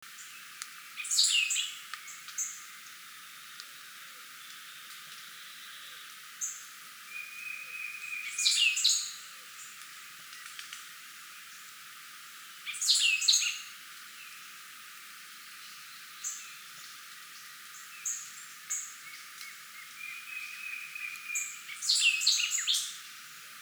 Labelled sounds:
Green-chinned Euphonia (Euphonia chalybea)
- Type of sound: song
- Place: Telêmaco Borba, Paraná, Brazil
- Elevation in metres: 750
- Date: 2020-07-14 06:30